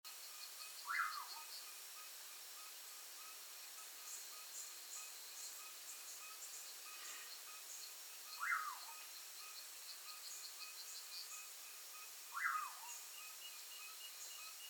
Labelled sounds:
Pauraque (Nyctidromus albicollis)
- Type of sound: song
- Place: Chalalán Lodge, Parque Nacional Madidi, La Paz, Bolivia
- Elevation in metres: 360
- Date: 2023-10-31 23:08